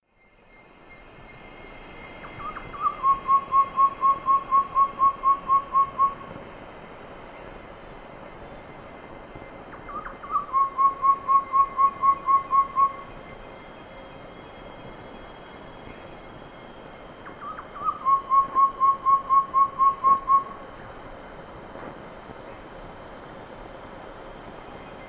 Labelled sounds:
Black-throated Babbler (Stachyris nigricollis)
- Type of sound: song
- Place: Long Nature Trail, Bala Sector, Hala-Bala Wildlife Sanctuary, Thailand
- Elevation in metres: 90
- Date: 2014-06-20 13:45
- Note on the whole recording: Unknown and unseen owlet or barbet at 1:45